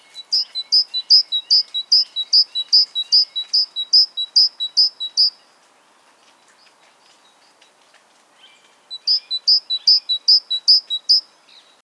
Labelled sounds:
Great Tit (Parus major)
- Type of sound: call
- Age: adult
- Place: Jardin des Plantes (near Paris), Arrondissement de Paris, Île-de-France, France
- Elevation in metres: 30
- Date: 2020-01-12 09:30
- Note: Bird chatting while foraging. Background noises: joggers passing by Distance: ~2.5m Equipment: Tascam DR-100MkIII + Sennheiser ME66/K6 Edits: -6dB high-pass filter at 3500Hz